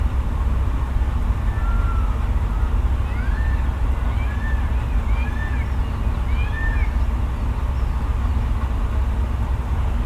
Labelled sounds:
Indian Peafowl (Pavo cristatus)
- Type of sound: call
- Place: São Nicolau (near Lisboa), Lisbon, Lisboa, Portugal
- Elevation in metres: 10
- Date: 2022-04-24 06:41